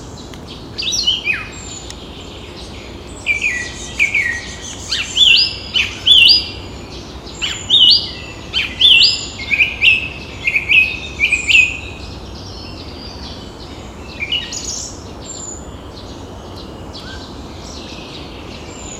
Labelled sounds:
Song Thrush (Turdus philomelos)